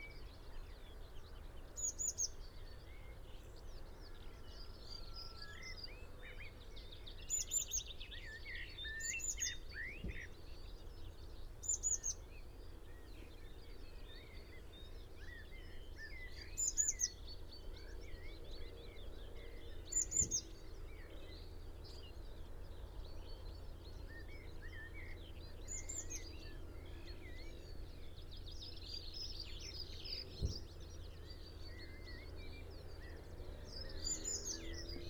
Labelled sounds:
Eurasian Blue Tit (Cyanistes caeruleus)
- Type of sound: call